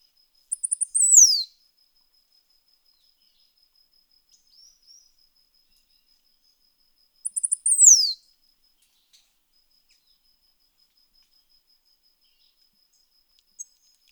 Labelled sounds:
Yellow-throated Tanager (Iridosornis analis)
- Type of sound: song